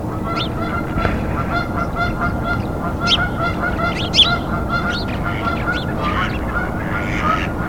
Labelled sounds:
Canada Goose (Branta canadensis)
- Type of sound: call
- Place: Michigan, Belle Isle, United States
- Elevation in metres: 175
- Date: 2007-02-21